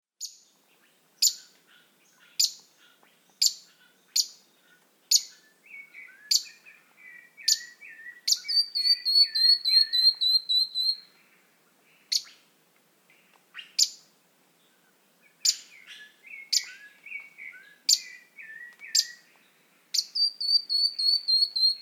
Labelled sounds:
Dusky Leaftosser (Sclerurus obscurior)
- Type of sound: song
- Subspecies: bahiae
- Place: Ubatuba, SP. Folha Seca, Brazil
- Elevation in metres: 10
- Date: 2011-07-16 07:00